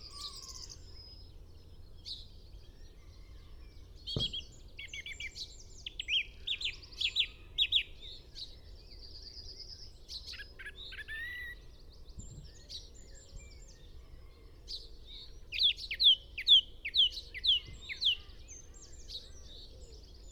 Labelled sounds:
Song Thrush (Turdus philomelos)
- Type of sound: song